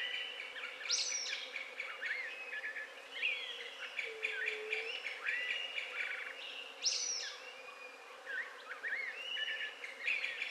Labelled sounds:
Rufous-backed Thrush (Turdus rufopalliatus)